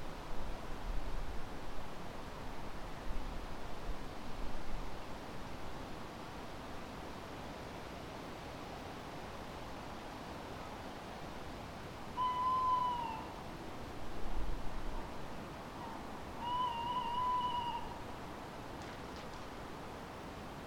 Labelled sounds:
Tawny Owl (Strix aluco)
- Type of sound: song